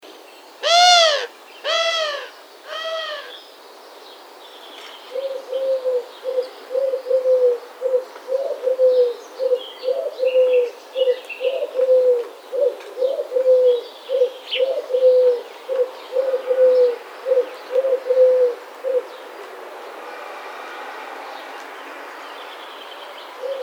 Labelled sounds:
Eurasian Collared Dove (Streptopelia decaocto)
- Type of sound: call, song
- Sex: male
- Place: Mortel, Mook en Middelaar, Limburg, Netherlands
- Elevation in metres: 20
- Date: 2020-05-28 06:00